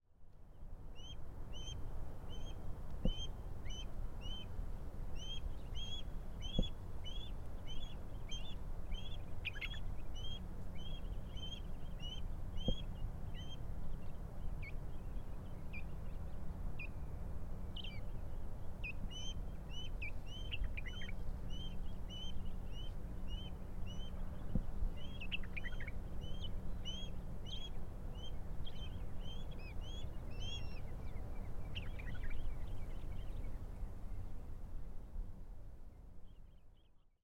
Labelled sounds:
Western Osprey (Pandion haliaetus)
- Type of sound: flight call
- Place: Lulu Island, Abu Dhabi, United Arab Emirates
- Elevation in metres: 0
- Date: 2022-10-08 08:30
- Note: Three birds circling; one with fish giving high yelping sounds; other two not vocalising